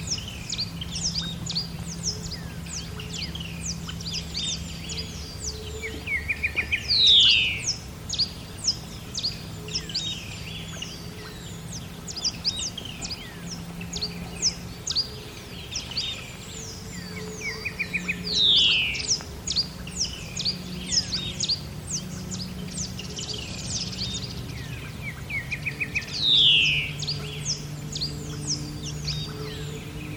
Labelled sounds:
Blue-grey Saltator (Saltator coerulescens)
- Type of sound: song